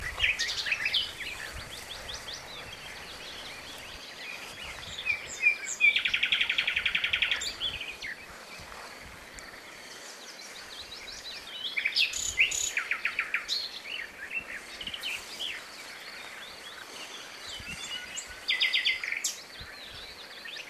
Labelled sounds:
Common Nightingale (Luscinia megarhynchos)
- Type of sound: song
- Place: Heidenheim (near Sontheim), Stuttgart, Baden-Wurttemberg, Germany
- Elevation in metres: 440
- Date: 2013-06-15 21:30